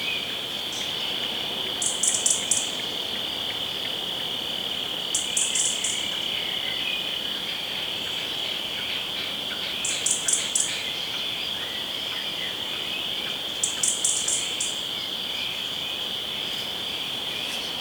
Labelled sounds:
Red-legged Partridge (Alectoris rufa)
- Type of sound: song
- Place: Vila Nova de Cacela (near Tavira), Vila Real de Santo António, Faro, Portugal
- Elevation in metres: 0
- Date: 2019-03-11 18:59